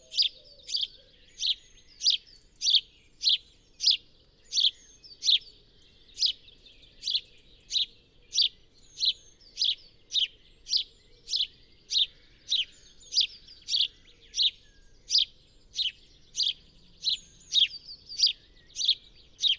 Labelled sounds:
House Sparrow (Passer domesticus)
- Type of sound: call